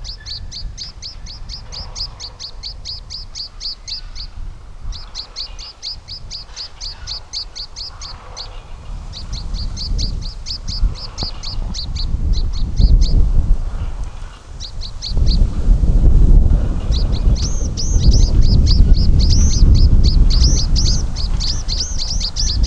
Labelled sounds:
Levaillant's Cisticola (Cisticola tinniens)
- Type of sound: call